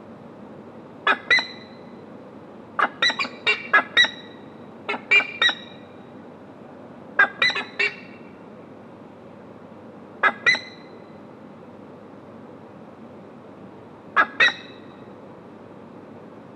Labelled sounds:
Black-faced Ibis (Theristicus melanopis)
- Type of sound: song